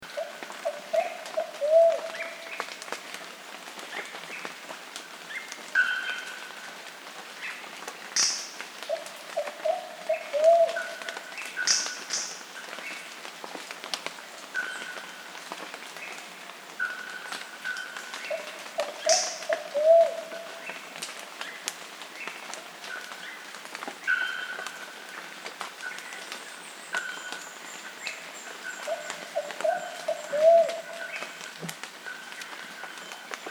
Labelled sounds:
Plumbeous Pigeon (Patagioenas plumbea)
- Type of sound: song
- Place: Reserva Biológica do Tinguá, Nova Iguaçu, RJ, Brazil
- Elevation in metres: 770
- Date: 2021-07-28 08:30